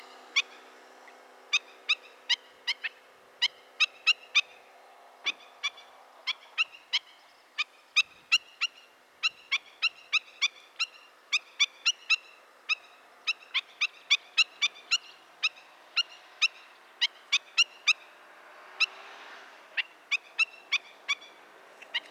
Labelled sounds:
Black-winged Stilt (Himantopus himantopus)
- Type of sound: call
- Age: adult
- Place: Lesvos, Kalloni Salt Pans, Greece
- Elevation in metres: 0
- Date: 2023-05-02 11:16